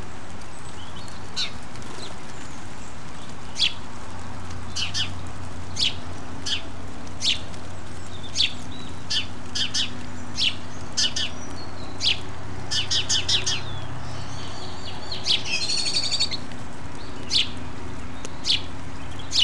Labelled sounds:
House Sparrow (Passer domesticus)
- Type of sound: call